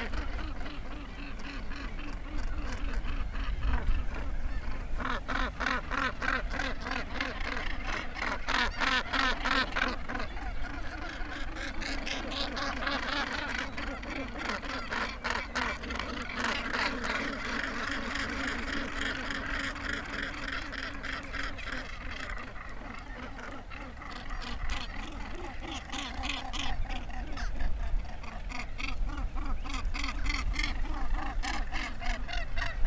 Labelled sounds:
Northern Gannet (Morus bassanus)